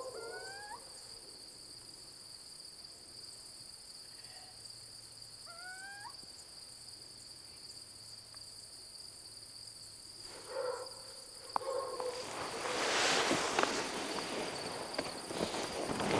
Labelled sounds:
House cricket (Acheta domesticus)
- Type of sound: calling song